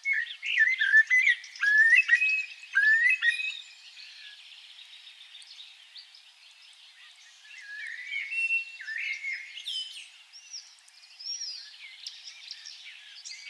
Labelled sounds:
Common Blackbird (Turdus merula)
- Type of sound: song